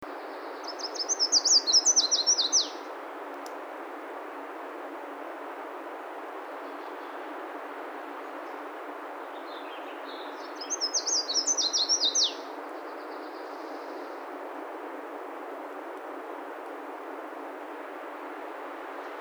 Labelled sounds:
Red-faced Warbler (Cardellina rubrifrons)
- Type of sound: song
- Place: Pinery Canyon Road, Chiricahuas, Arizona, United States
- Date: 2009-05-02